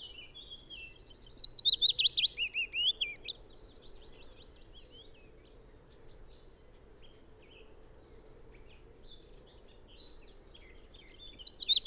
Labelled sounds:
Willow Warbler (Phylloscopus trochilus)
- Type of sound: song